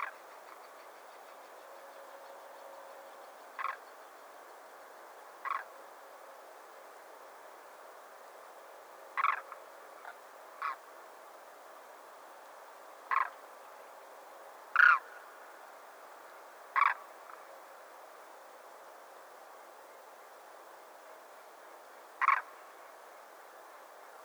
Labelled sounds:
Demoiselle Crane (Grus virgo)
- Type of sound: nocturnal flight call